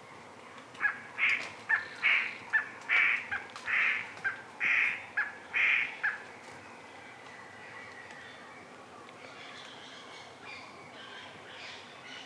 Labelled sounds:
Grey Antbird (Cercomacra cinerascens)
- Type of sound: song